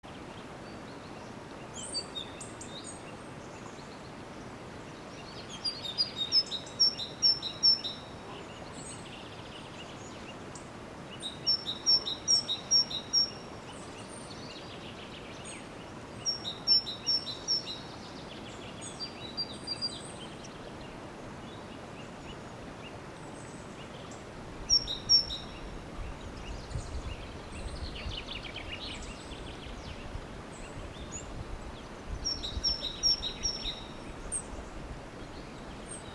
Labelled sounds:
Great Tit (Parus major)
- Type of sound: song
- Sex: male
- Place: Sym, Astara, Azerbaijan
- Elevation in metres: 500
- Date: 2019-04-17 18:30